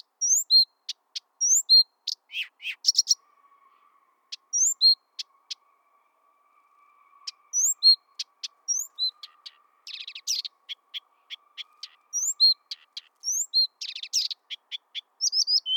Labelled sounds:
Blyth's Reed Warbler (Acrocephalus dumetorum)
- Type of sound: song